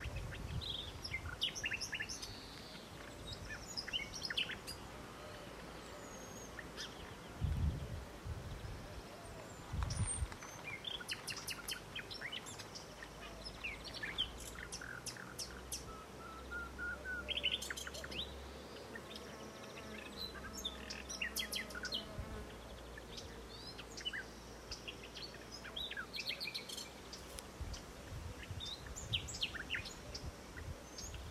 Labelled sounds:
Common Nightingale (Luscinia megarhynchos)
- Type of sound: song
- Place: Rhodes (near Lindos), Southern Aegean, Decentralized Administration of the Aegean, Greece
- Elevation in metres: 40
- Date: 2020-04-02 13:00
- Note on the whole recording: Recorded in Lindos village. Couldn't see the bird it was on a tree